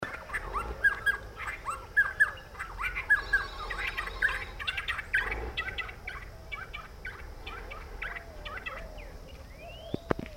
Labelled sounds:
Rufous-backed Wren (Campylorhynchus capistratus)
- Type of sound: song
- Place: Laguna Villa Royal, Caserío La Paz, Honduras
- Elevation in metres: 1000
- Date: 2015-12-17 08:30